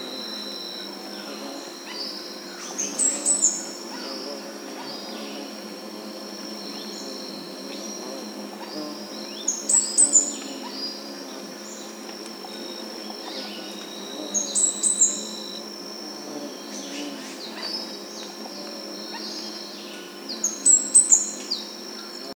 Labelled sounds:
Black-fronted Flowerpecker (Dicaeum igniferum)
- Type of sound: call